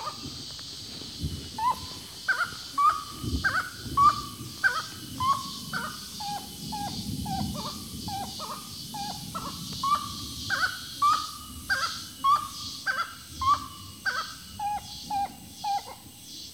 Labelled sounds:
Grey-cowled Wood Rail (Aramides cajaneus)
- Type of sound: song